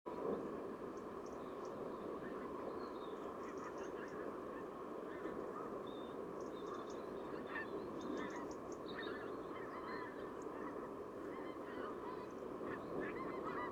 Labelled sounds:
Pink-footed Goose (Anser brachyrhynchus)
- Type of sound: flight call
- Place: Kilnsea, East Riding of Yorkshire, England, United Kingdom
- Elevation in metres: 0
- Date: 2017-09-19 06:00
- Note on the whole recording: Migrating flock